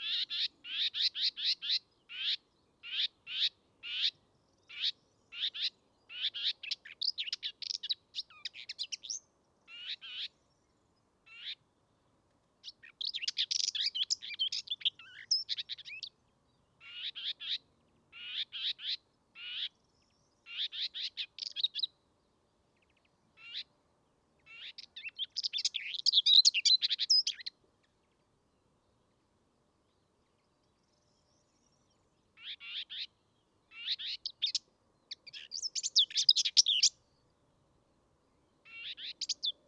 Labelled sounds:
Common Whitethroat (Curruca communis)
- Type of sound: song